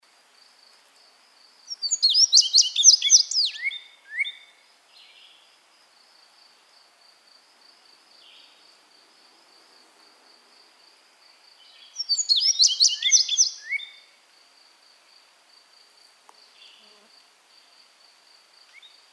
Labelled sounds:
Indigo Bunting (Passerina cyanea)
- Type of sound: song
- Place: Wildcat Mountain WMA, Morris Co, NJ, United States
- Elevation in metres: 280
- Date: 2012-05-12 10:30